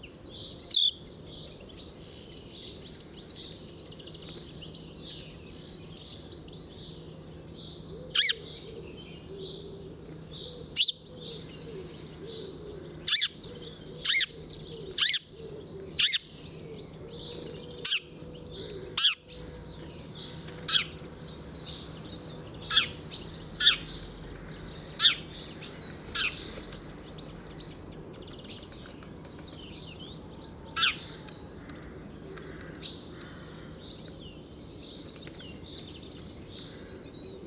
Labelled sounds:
House Sparrow (Passer domesticus)